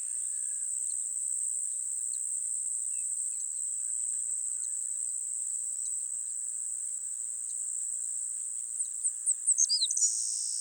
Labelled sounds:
Savannah Sparrow (Passerculus sandwichensis)
- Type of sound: song